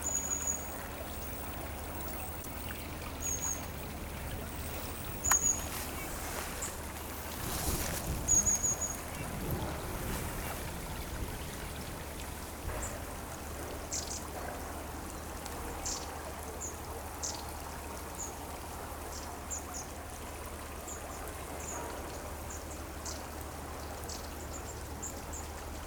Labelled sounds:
Long-tailed Tit (Aegithalos caudatus)